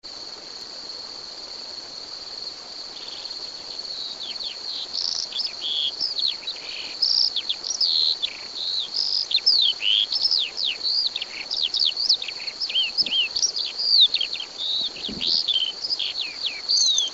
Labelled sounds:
Eurasian Skylark (Alauda arvensis)
- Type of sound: song
- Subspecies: arvensis
- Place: Domaine du Rey, Lignairolles, France
- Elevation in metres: 225
- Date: 2008-05-18
- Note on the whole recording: Given in flight over the cow pasture below the house